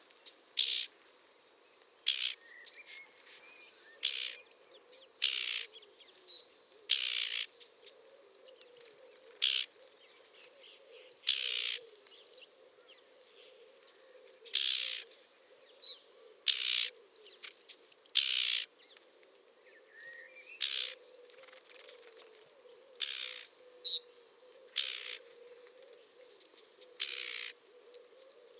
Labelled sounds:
Eurasian Reed Warbler (Acrocephalus scirpaceus)
- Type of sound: call, rattle
- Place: Gif-sur-Yvette, Essonne, Île-de-France, France
- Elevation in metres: 70
- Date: 2020-07-26 06:00